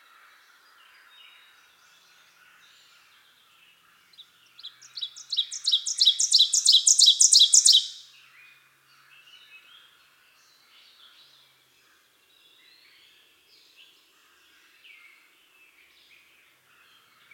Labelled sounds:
Ovenbird (Seiurus aurocapilla)
- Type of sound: song